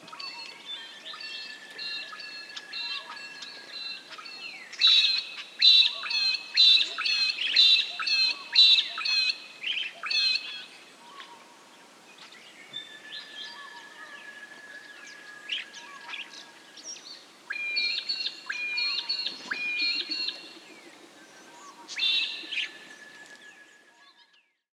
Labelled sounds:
Magpie-lark (Grallina cyanoleuca)